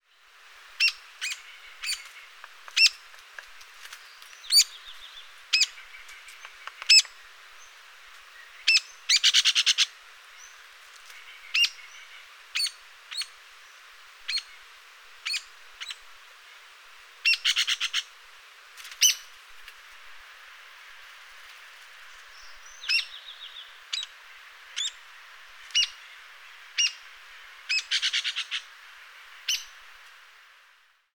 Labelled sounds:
Arizona Woodpecker (Leuconotopicus arizonae)
- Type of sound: call
- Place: Cave Creek, Chiricahua Mountains, Cochise County, Arizona, United States
- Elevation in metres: 1570
- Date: 2008-07-12 09:51
- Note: There were two birds involved, a juvenile following an adult. The weaker peeps may be from the juvenile